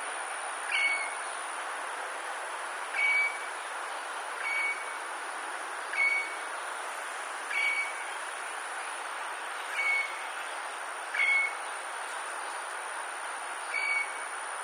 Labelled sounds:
Loggerhead Shrike (Lanius ludovicianus)